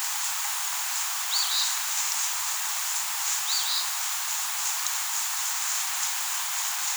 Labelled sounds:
Eastern Phoebe (Sayornis phoebe)
- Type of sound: song
- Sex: male
- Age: adult
- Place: Crispell Lake, Liberty Township, Jackson County, Michigan, United States
- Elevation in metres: 320
- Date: 2024-03-13 14:23
- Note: Recorded with Samsung Galaxy S20 phone using the Merlin app; edited and amplified with Audacity